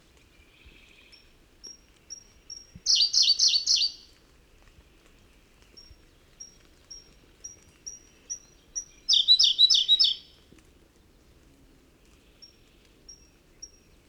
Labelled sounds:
Siberian Blue Robin (Larvivora cyane)
- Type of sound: song